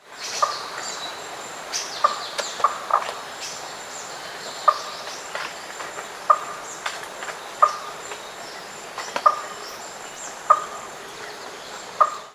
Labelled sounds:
Chestnut-breasted Malkoha (Phaenicophaeus curvirostris)
- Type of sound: call
- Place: near Borneo Rainforest Lodge, Danum Valley, Sabah, Malaysia
- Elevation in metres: 180
- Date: 2015-07-22 10:00